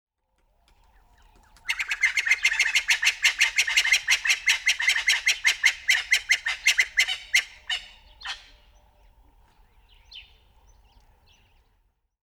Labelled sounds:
Natal Spurfowl (Pternistis natalensis)
- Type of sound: call
- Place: Northern Tuli Game Reserve, Botswana
- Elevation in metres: 550
- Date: 2023-09-09 06:00